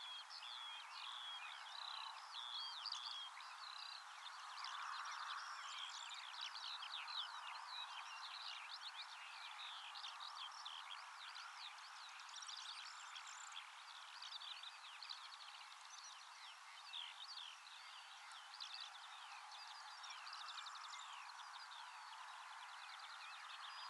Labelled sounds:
Eurasian Skylark (Alauda arvensis)
- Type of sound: song